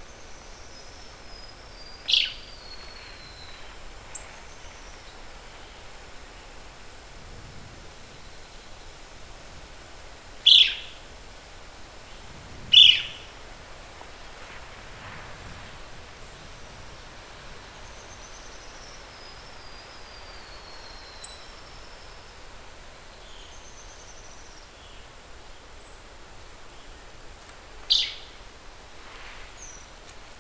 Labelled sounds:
Scalloped Woodcreeper (Lepidocolaptes falcinellus)
- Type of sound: song